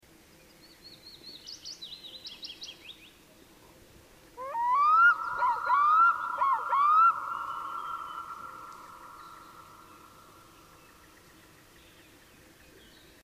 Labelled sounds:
Black-throated Loon (Gavia arctica)
- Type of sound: song
- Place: Stora Valsjön, Unden, Västergötland, Sweden
- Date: 2009-05-13 21:00